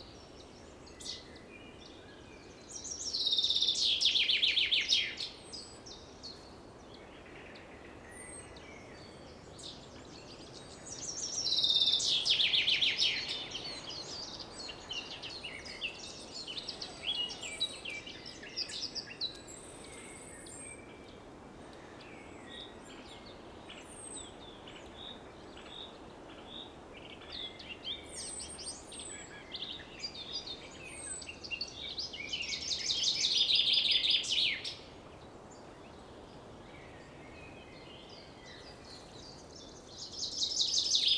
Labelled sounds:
Common Chaffinch (Fringilla coelebs)
- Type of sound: song